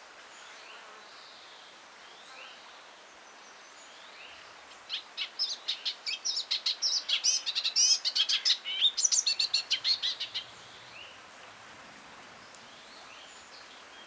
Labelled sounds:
Western Olivaceous Warbler (Iduna opaca)
- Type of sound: song